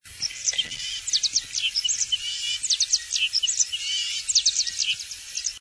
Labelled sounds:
Hellmayr's Pipit (Anthus hellmayri)
- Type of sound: song
- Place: Valle Escondido, La Carolina, San Luis. Coordinates -32.48, -66.06, Argentina
- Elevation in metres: 1600
- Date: 2006-01-01 10:30
- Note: Flight Song of one pipit. Open rocky grassland. Song very similar to those recorded in nearby Sierra de Cordoba, (Casañas HE, 1997, Hornero 14:270-273)